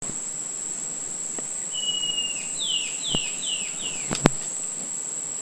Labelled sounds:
White-breasted Antbird (Rhegmatorhina hoffmannsi)
- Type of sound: song
- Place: Cujubim, Rondônia, Brazil
- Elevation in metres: 110
- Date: 2014-11-05 08:30
- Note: FCF1222 - Fonoteca Casa da Floresta